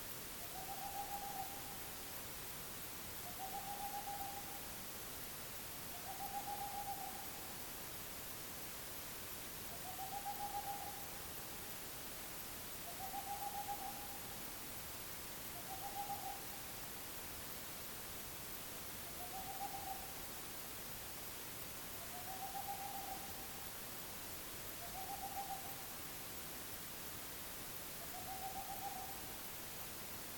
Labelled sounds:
Boreal Owl (Aegolius funereus)
- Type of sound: song